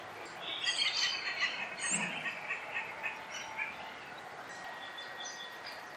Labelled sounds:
Henna-capped Foliage-gleaner (Clibanornis rectirostris)
- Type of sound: call, song
- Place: Caldas Novas-Goiás: Pousada Jardim das Primaveras, Brazil
- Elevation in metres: 700
- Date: 2022-08-26 11:11